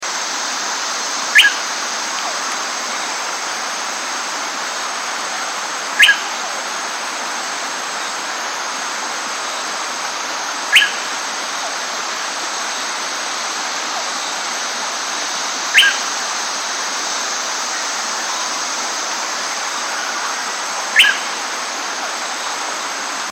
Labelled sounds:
Riverside Wren (Cantorchilus semibadius)
- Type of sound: call
- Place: Costa Rica Golfito, Puntarenas, Costa Rica
- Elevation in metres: 200
- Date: 2012-08-13 11:00